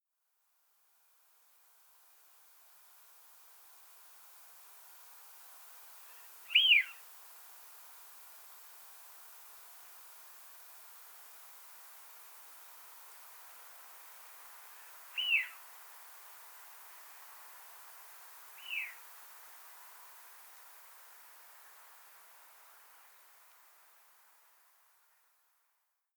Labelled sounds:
Eurasian Wigeon (Mareca penelope)
- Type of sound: flight call
- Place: Arnhem, Arnhem, Gelderland, Netherlands
- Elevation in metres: 10
- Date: 2019-12-02 00:23